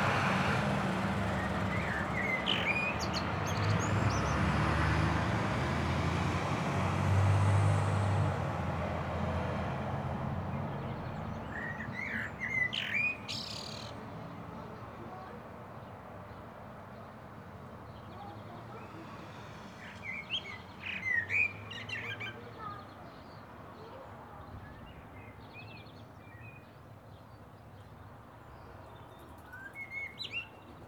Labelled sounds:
Common Blackbird (Turdus merula)
- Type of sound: song